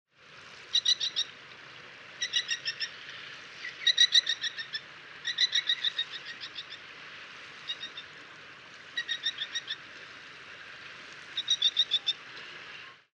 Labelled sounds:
Common Tern (Sterna hirundo)
- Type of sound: call
- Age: juvenile
- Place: Nummer Een, Zeeland, Netherlands
- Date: 2011-08-02